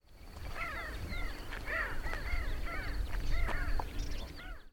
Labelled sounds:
Pin-tailed Sandgrouse (Pterocles alchata)
- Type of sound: flight call
- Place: Al Maha / Saih as Siderah road, Abu Dhabi, United Arab Emirates
- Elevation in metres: 50
- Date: 2021-03-05 07:30
- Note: Flight calls of small group flying over